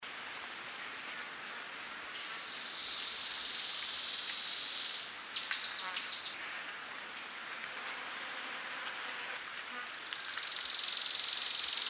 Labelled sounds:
Orange-bellied Antwren (Terenura sicki)
- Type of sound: call, song, rattle
- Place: Serra do Ouro, Estação Ecológica de Murici, Murici, Alagoas, Brazil
- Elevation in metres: 480
- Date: 2002-10-13 7:15